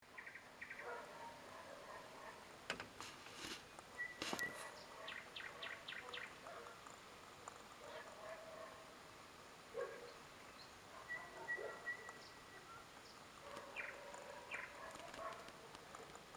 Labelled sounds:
Thrush Nightingale (Luscinia luscinia)
- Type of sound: song
- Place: Ukraine Toky, Pidvolochys'kyi district, Ternopil's'ka oblast, Ukraine
- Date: 2022-06-04 00:33